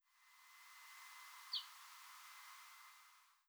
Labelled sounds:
Ortolan Bunting (Emberiza hortulana)
- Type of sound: flight call, nocturnal flight call, tew call
- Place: Feuguerolles-Bully (Feuguerolles bourg), Calvados, Normandie, France
- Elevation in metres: 60
- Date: 2023-08-20 4:13